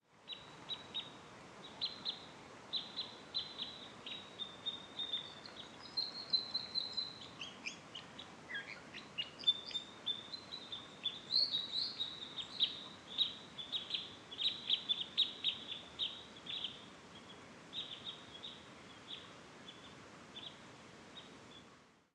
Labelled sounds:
Parrot Crossbill (Loxia pytyopsittacus)
- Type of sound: flight call, song
- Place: Bäcksjön, Umeå, Västerbottens län, Sweden
- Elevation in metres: 70
- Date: 2021-10-24 08:00